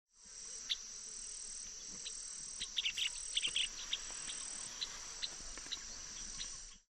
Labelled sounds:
Compact Weaver (Ploceus superciliosus)
- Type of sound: call
- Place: Queen Elizabeth National Park, Uganda
- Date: 2022-06-23 16:00